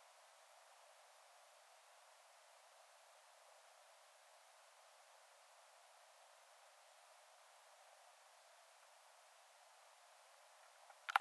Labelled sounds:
Tawny Owl (Strix aluco)
- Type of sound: song